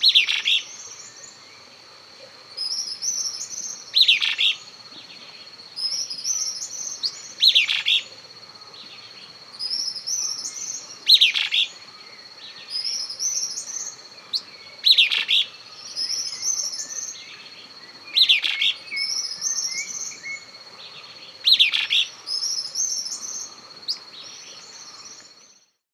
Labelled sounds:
Small-billed Elaenia (Elaenia parvirostris)
- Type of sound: song